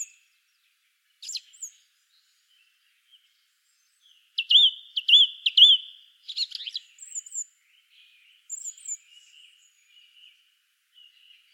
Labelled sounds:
Song Thrush (Turdus philomelos)
- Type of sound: song